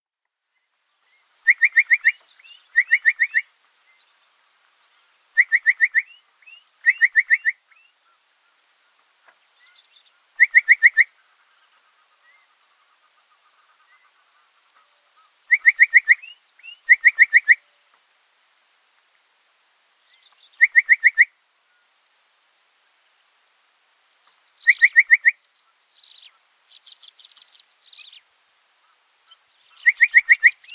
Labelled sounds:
Bokmakierie (Telophorus zeylonus)
- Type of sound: duet, song
- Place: Karoo Gariep Nature Reserve, Hanover, Northern Cape, South Africa
- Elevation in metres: 1300
- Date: 2020-10-16 07:17
- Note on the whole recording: Calling from low bushes surrounding a pan, answered by mate some distance away